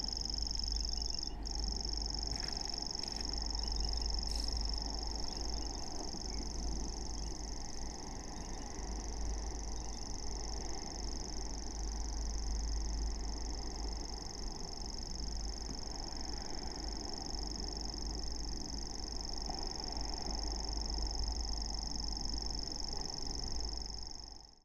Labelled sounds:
Common Grasshopper Warbler (Locustella naevia)
- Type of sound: song